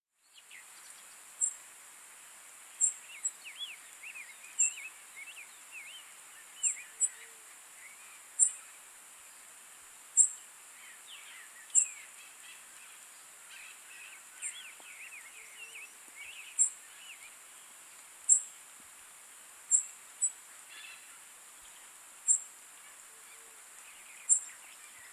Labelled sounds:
Buff-bridled Inca Finch (Incaspiza laeta)
- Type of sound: call
- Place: Balsas area, Amazonas, Peru
- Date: 2008-01-08 07:10
- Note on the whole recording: ID certainty 100%. (Archiv. tape 527 side A track 116 seq. A)